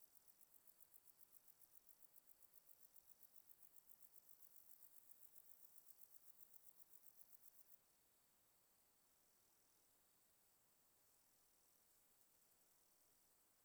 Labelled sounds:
Chorthippus binotatus
- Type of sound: calling song